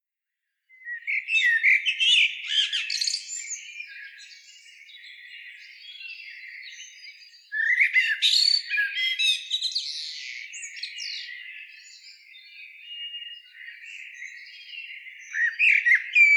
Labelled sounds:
Common Blackbird (Turdus merula)
- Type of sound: song
- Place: Ludwigstraße, Essen-Werden, Nordrhein-Westfalen, Germany
- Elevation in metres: 70
- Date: 2017-06-18 04:24